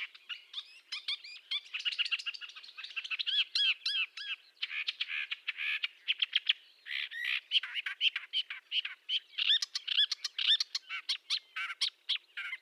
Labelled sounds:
Thick-billed Warbler (Arundinax aedon)
- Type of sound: song